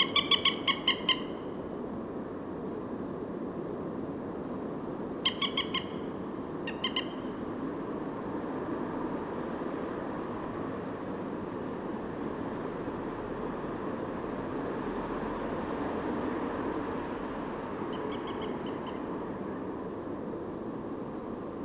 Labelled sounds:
Common Moorhen (Gallinula chloropus)